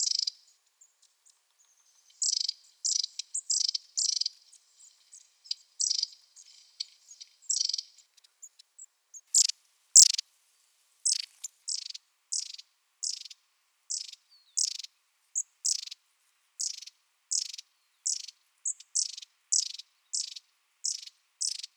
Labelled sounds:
Long-tailed Tit (Aegithalos caudatus)